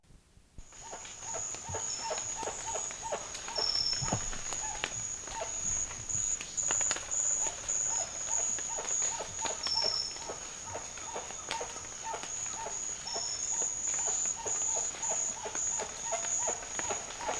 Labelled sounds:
Spix's Guan (Penelope jacquacu)
- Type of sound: call
- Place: PNN Chiribiquete, Solano, Caquetá, Colombia
- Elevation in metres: 350
- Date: 2001-02-01